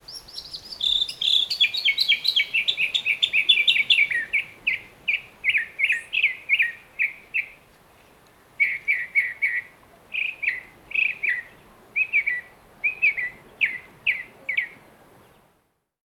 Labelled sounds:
Northern Mockingbird (Mimus polyglottos)
- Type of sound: imitation, song, subsong
- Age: adult
- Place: Harbor Island (near Dunmore Town), Harbour Island, Bahamas
- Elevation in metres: 20
- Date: 2018-05-20 13:00
- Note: Rode NT2. Grassy area near water, song variations and imitations